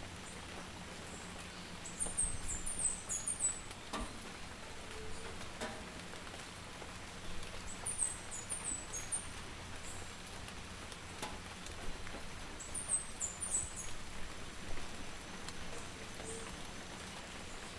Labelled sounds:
Orange-billed Sparrow (Arremon aurantiirostris)
- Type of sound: song